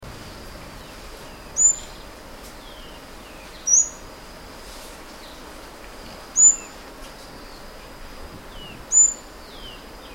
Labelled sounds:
Apo Sunbird (Aethopyga boltoni)
- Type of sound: call
- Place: Mount Kitanglad, Mindanao, Philippines
- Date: 2009-05-02 10:00
- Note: 90% certain this sp